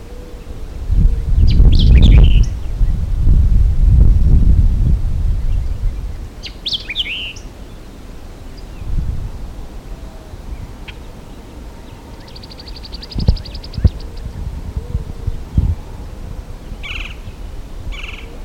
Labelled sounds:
White-eyed Vireo (Vireo griseus)
- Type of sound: song